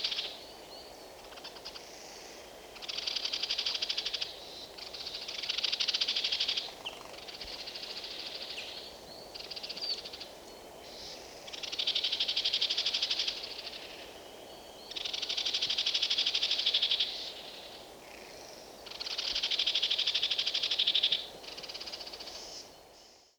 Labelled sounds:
Krüper's Nuthatch (Sitta krueperi)
- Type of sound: call
- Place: Pozantı, Adana, Turkey
- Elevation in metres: 1700
- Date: 2020-12-19 09:50
- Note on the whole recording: High-pass filtered (750Hz, 6dB). r-05 + pro-mini